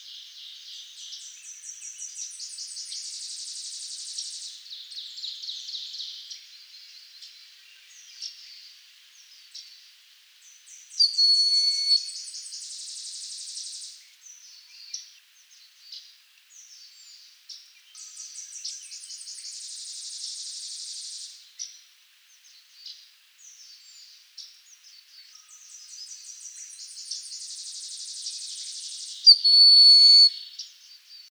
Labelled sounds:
Broad-winged Hawk (Buteo platypterus)
- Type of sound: call